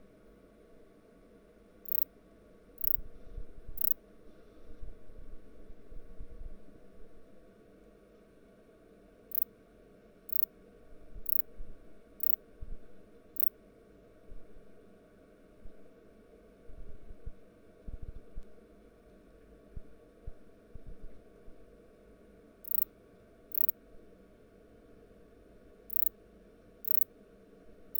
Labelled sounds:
Blackwinged Saw Bush-cricket (Ancistrura nigrovittata)
- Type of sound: calling song
- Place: Vitosha Mt., Dyavolskiya Most S of Pancharevo, Bulgaria
- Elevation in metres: 650
- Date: 2008-06-30 23:40